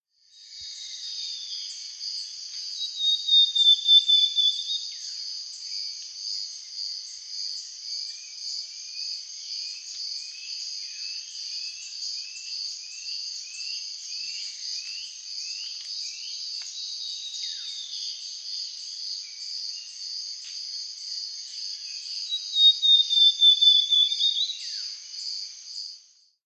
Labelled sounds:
Amazonian Grosbeak (Cyanoloxia rothschildii)
- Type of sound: song
- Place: Manu Amazonia Lodge, Cuzco, Peru
- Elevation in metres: 200
- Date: 2009-07-21 08:00
- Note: ID certainty 100%. (Archiv. tape 542 side A track 47 seq. A)